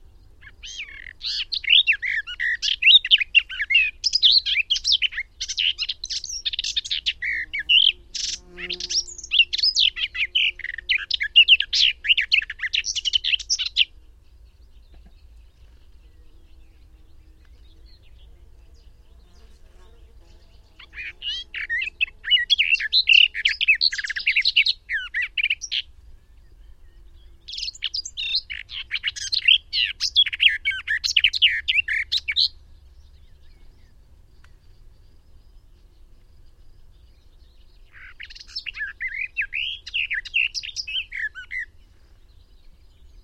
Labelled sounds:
Garden Warbler (Sylvia borin)
- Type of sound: imitation, song
- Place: Frossay, Loire-Atlantique, Pays de la Loire, France
- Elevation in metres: 0
- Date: 2017-06-04 09:00
- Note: wildtronics mono amplified DR05 mimicry